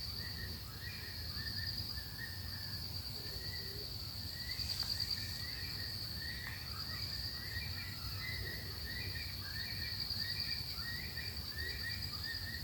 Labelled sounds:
Bush Stone-curlew (Burhinus grallarius)
- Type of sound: call
- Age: adult
- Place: Leanyer, City of Darwin, Northern Territory, Australia
- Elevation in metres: 10
- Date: 2022-06-15 18:58
- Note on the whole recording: territorial calling of a number of groups made just on dusk as they begin to become active for the night